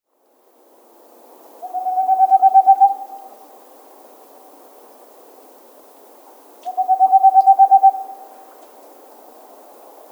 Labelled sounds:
Boreal Owl (Aegolius funereus)
- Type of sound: song
- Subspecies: funereus
- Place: Melkefoss, Sør-Varanger, Finnmark, Norway
- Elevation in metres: 30
- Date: 2016-04-04 23:30